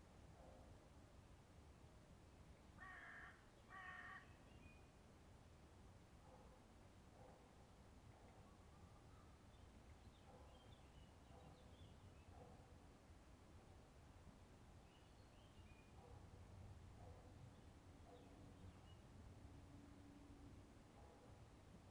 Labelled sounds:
Carrion Crow (Corvus corone)
- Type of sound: call